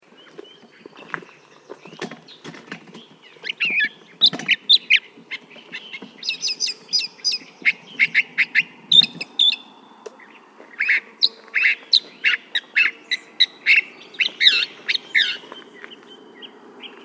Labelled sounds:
California Thrasher (Toxostoma redivivum)
- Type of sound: song
- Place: Rattlesnake Rd, El Dorado County, California, United States
- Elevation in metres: 340
- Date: 2024-02-16 7:54
- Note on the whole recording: Different Individual from the one in previous recordings